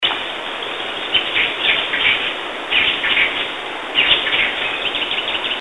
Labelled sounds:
Stripe-backed Wren (Campylorhynchus nuchalis)
- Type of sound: song
- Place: Monumento Natural Cerro Maria Lionza, Yaracuy, Venezuela
- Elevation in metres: 280
- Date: 2019-01-18 08:58
- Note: Época seca